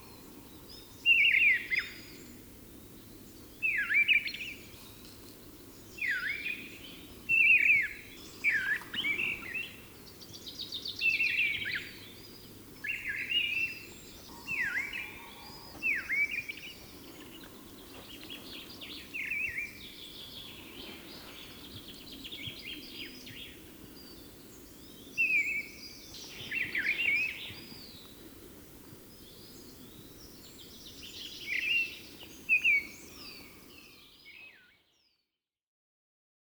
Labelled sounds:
Mistle Thrush (Turdus viscivorus)
- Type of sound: song